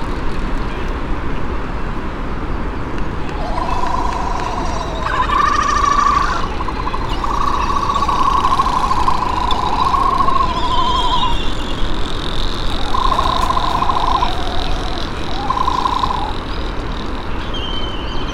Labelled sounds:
Great Frigatebird (Fregata minor)